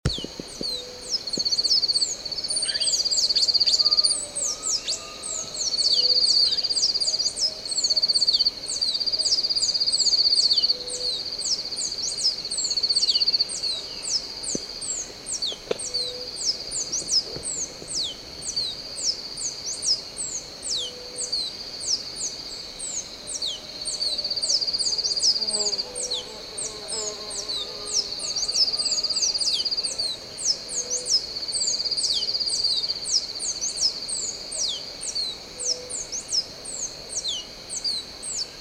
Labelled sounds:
Black-throated Hermit (Phaethornis atrimentalis)
- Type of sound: song
- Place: Bosque Camino Chagra II / Comunidad Guacamayo - Araracuara / Solano, Caqueta, Colombia
- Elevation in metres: 130
- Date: 2022-02-19 07:00